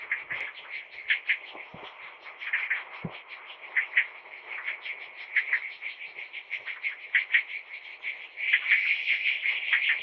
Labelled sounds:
European Roller (Coracias garrulus)
- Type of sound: alarm call, call
- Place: Saint-Gilles, Gard, Occitanie, France
- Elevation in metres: 10
- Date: 2017-07-22 09:00